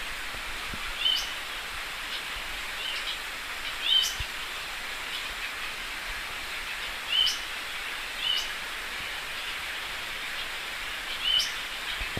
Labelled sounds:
Olive Bulbul (Iole viridescens)
- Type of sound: call